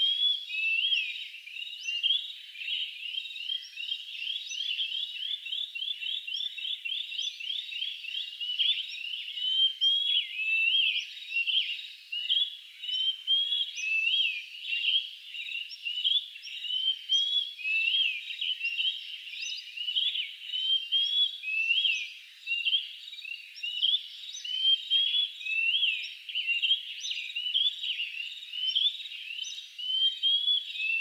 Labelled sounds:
Greater Pewee (Contopus pertinax)
- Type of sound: dawn song